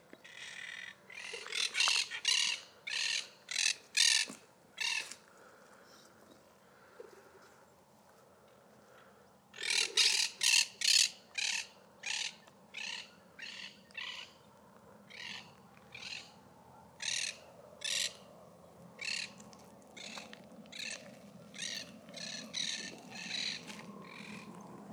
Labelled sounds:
Monk Parakeet (Myiopsitta monachus)
- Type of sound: flight call
- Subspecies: monachus
- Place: Barra do Quaraí, Rio Grande do Sul, Brazil
- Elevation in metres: 50
- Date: 2023-07-27